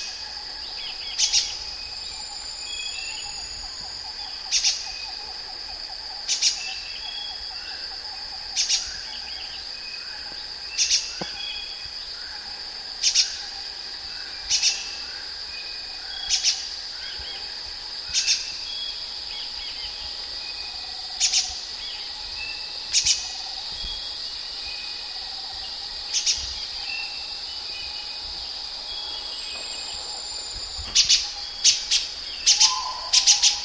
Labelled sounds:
Bornean Spiderhunter (Arachnothera everetti)